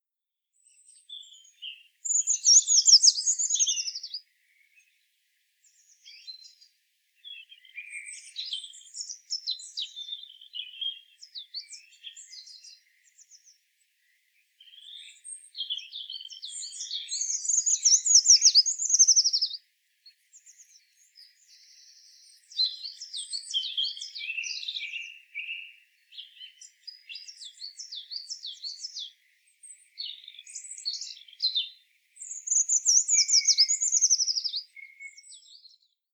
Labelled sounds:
Eurasian Treecreeper (Certhia familiaris)
- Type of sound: song
- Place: Le Climont, Urbeis, Bas-Rhin, Alsace, France
- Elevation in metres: 700
- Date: 2015-04-09 14:47